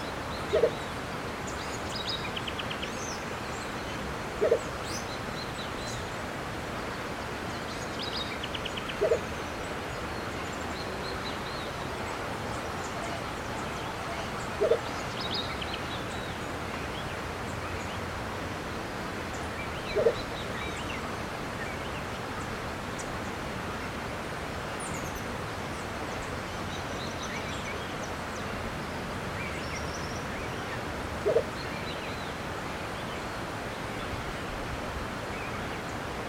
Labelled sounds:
Andean Motmot (Momotus aequatorialis)
- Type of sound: song